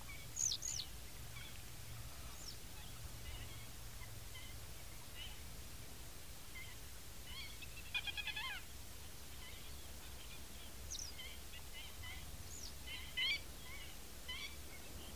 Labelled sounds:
Western Yellow Wagtail (Motacilla flava)
- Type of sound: song